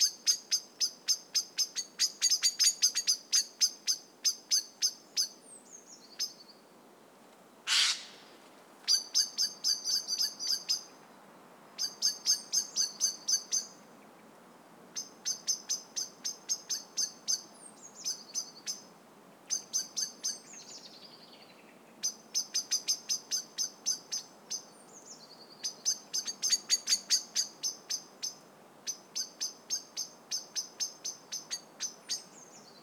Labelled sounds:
Common Blackbird (Turdus merula)